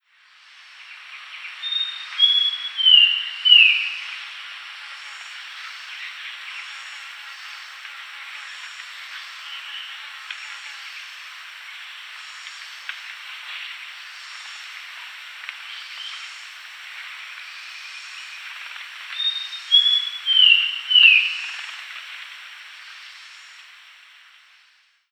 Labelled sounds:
Black-winged Cuckooshrike (Lalage melaschistos)
- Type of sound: song
- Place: Doi Lang West Slope, Doi Pha Hom Pok National Park, Fang, Chiang Mai, Thailand
- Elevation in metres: 1700
- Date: 2023-04-11 16:51